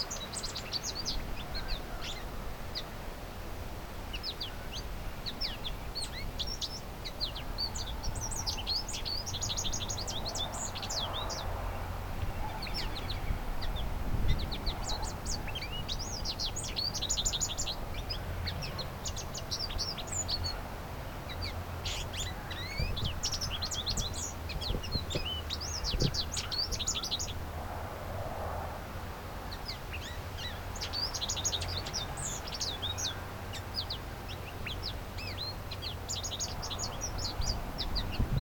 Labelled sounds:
American Goldfinch (Spinus tristis)